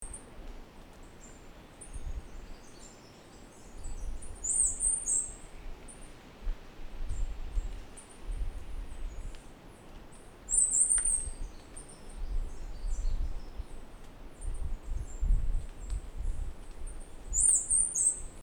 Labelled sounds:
Wrenthrush (Zeledonia coronata)
- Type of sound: song
- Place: Poás Volcano National Park, Poás, Alajuela, Costa Rica
- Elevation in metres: 2500
- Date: 2014-08-03 06:30